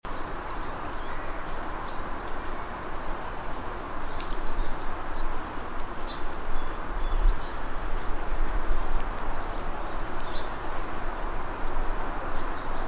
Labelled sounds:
Chestnut-backed Chickadee (Poecile rufescens)
- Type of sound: call
- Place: Swan Lake, Victoria, Vancouver Island, BC, Canada
- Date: 2012-08-26 08:42